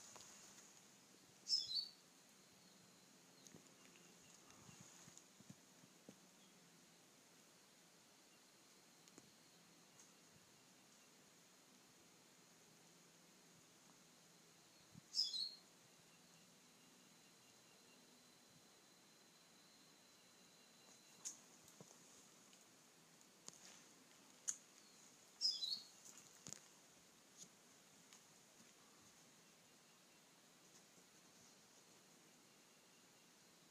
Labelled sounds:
Anianiau (Magumma parva)
- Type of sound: call